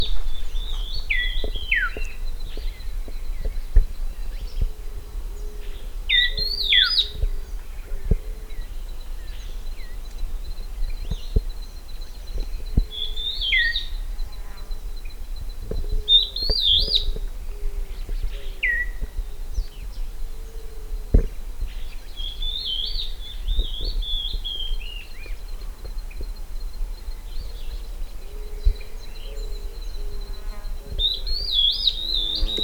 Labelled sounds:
Long-billed Wren (Cantorchilus longirostris)
- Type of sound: call
- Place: Manoel Vitorino, State of Bahia, Brazil
- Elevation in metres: 700
- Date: 2020-02-03 06:00